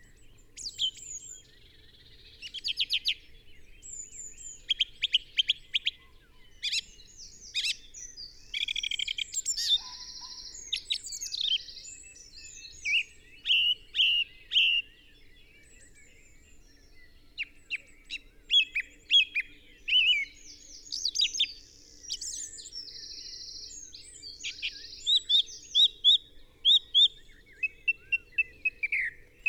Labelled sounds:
Song Thrush (Turdus philomelos)
- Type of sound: song